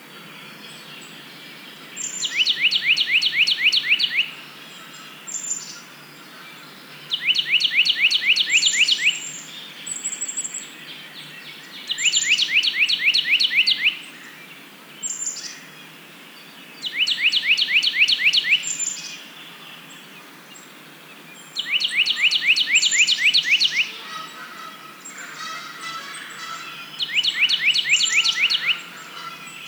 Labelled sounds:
Carolina Wren (Thryothorus ludovicianus)
- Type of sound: song